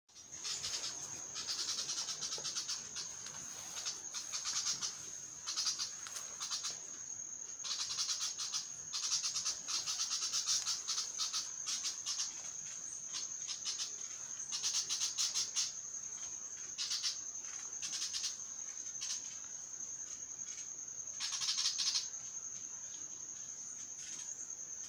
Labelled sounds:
Bay Wren (Cantorchilus nigricapillus)
- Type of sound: call
- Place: El Valle de Antón, Coclé Province, Panama
- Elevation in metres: 600
- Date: 2022-02-02 16:29